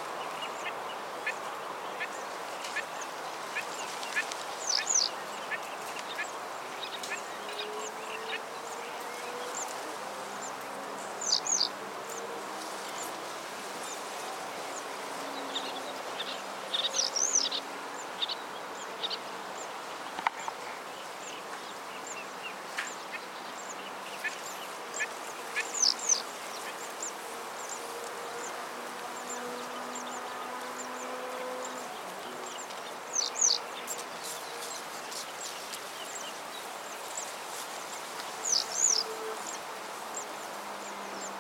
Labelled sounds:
Western Yellow Wagtail (Motacilla flava)
- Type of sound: song